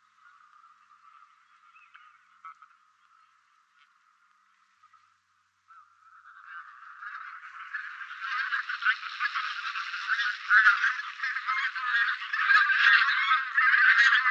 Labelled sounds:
Tundra Bean Goose (Anser serrirostris)
- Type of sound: call